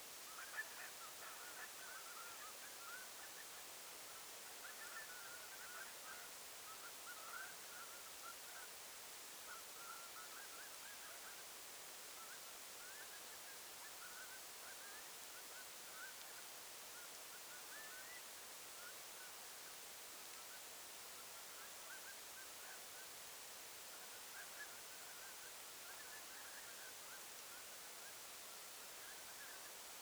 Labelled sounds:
Eurasian Curlew (Numenius arquata)
- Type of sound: nocturnal flight call